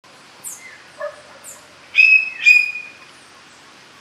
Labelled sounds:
Blond-crested Woodpecker (Celeus flavescens)
- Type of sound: song
- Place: Florianópolis, Pousada sitio dos tucanos, Santa Catarina, Brazil
- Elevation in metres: 20
- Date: 2018-04-15 9:16